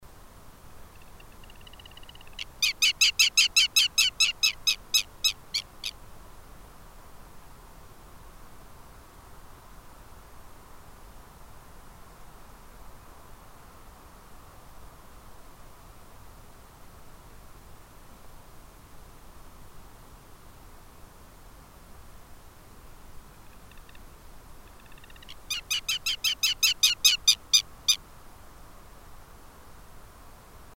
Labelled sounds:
Andean Lapwing (Vanellus resplendens)
- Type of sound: alarm call
- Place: Abra Malaga, Cuzco, Peru
- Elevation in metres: 4000
- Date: 2011-11-18 09:05
- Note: Two agitated birds in grassland/marshy area just over the high pass (when coming from Ollantaytambo). Altitude is a rough estimate. Recorded during foggy/cloudy weather